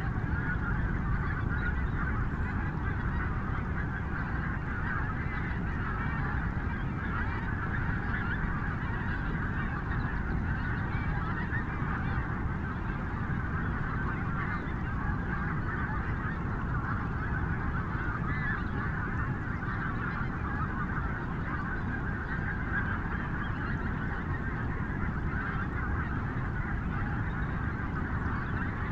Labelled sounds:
Pink-footed Goose (Anser brachyrhynchus)